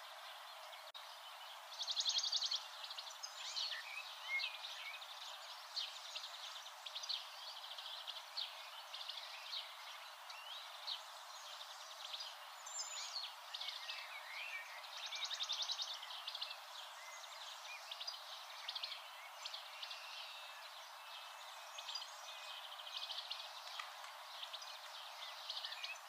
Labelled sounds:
Western Bonelli's Warbler (Phylloscopus bonelli)